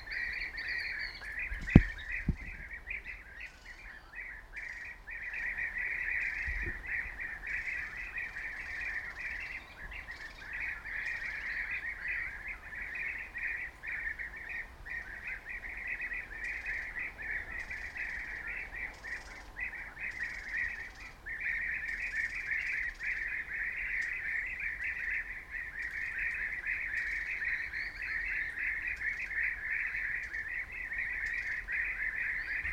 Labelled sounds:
European Bee-eater (Merops apiaster)